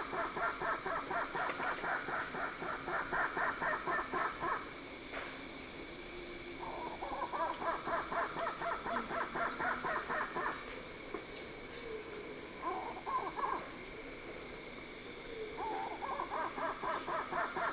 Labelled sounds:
Invisible Rail (Habroptila wallacii)
- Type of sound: song